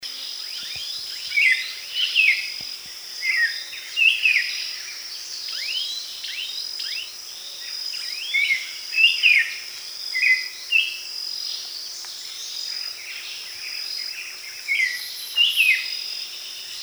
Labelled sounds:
Red-crowned Ant Tanager (Habia rubica)
- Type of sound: song
- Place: Ubatuba, SP. Folha Seca, Brazil
- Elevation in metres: 10
- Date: 1997-12-13 07:04